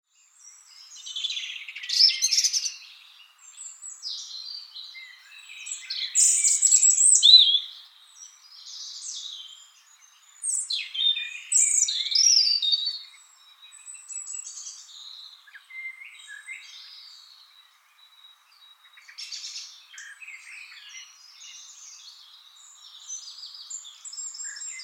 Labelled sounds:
European Robin (Erithacus rubecula)
- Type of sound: call, song
- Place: Clingendael Sterrebos e.o, Wassenaar, ZH, Netherlands
- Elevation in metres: 0
- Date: 2015-03-14 06:30